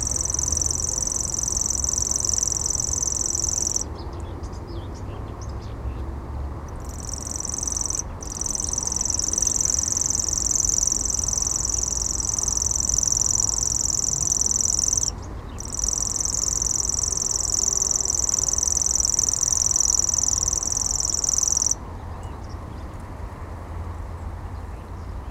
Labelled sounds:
Common Grasshopper Warbler (Locustella naevia)
- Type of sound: song